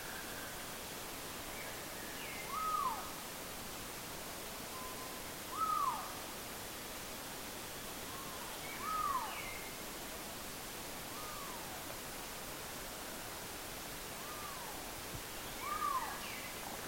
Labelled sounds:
Bar-tailed Trogon (Apaloderma vittatum)
- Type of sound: call